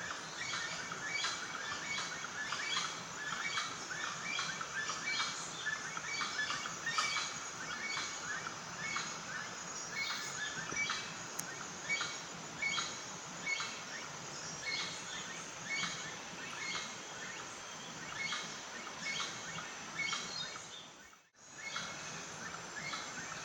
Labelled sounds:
Grey-headed Chachalaca (Ortalis cinereiceps)
- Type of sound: alarm call